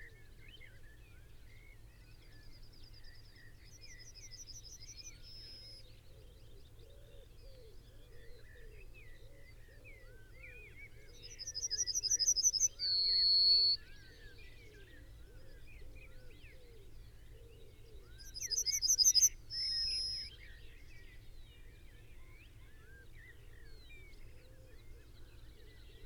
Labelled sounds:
Yellowhammer (Emberiza citrinella)
- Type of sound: song